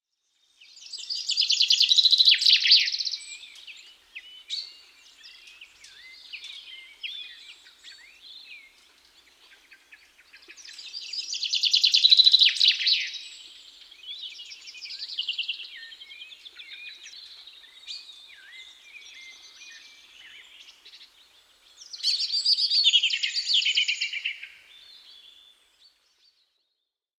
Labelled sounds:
Common Chaffinch (Fringilla coelebs)
- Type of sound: song
- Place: Serranía de Ronda (near Parauta), Málaga, Andalucía, Spain
- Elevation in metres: 1300
- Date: 2016-03-20 08:00